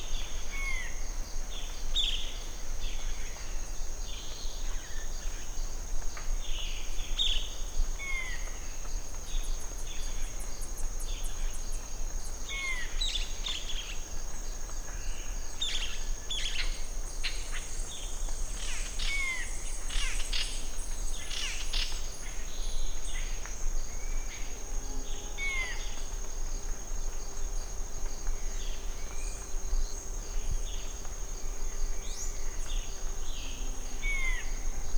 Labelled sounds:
Uniform Antshrike (Thamnophilus unicolor)
- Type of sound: song
- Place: San Miguel de los Bancos (near Escalera), Cantón San Miguel de Los Bancos, Pichincha, Ecuador
- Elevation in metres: 750
- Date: 2023-11-19 11:24